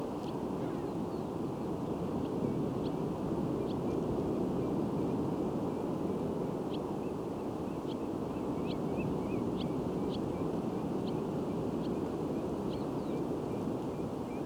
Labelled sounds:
Barn Swallow (Hirundo rustica)
- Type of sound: flight call
- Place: Le Grau du Roi, France
- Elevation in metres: 0
- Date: 2018-03-31 07:00